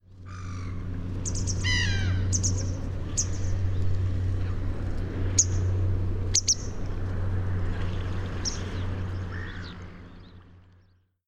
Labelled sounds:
Grey Wagtail (Motacilla cinerea)
- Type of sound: flight call
- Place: Cobh, Cork, County Cork, Ireland
- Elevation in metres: 0
- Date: 2020-12-30 07:00